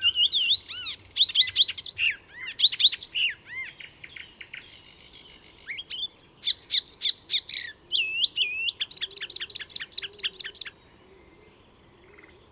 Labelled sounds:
Icterine Warbler (Hippolais icterina)
- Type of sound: song